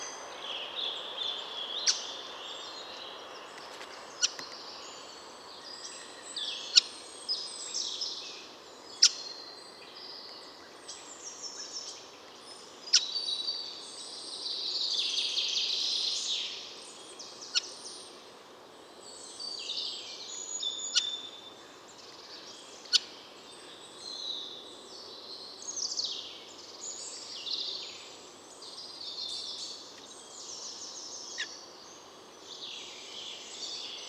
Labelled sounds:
Common Starling (Sturnus vulgaris)
- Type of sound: flight call
- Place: Ville-d'Avray, Hauts-de-Seine, Île-de-France, France
- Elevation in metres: 130
- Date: 2020-03-20 06:30